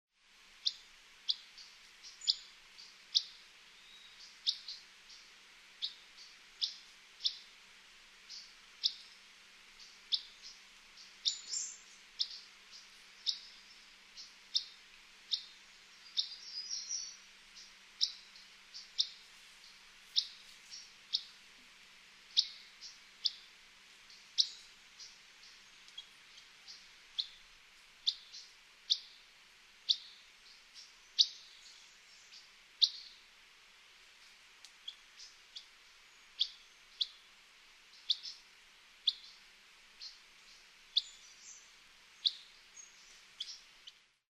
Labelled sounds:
Least Flycatcher (Empidonax minimus)
- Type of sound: call
- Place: RNP Los Tarrales, Suchitepéquez, Guatemala
- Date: 2024-02-11 09:00